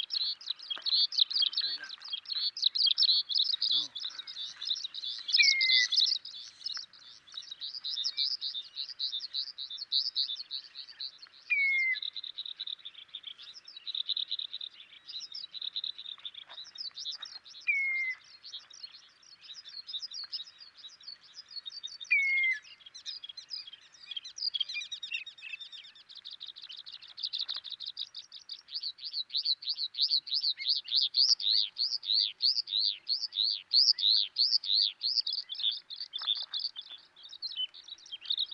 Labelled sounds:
Oriental Skylark (Alauda gulgula)
- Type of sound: song